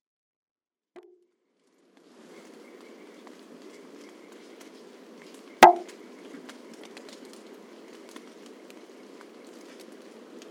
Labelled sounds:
Sword-billed Hummingbird (Ensifera ensifera)
- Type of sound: call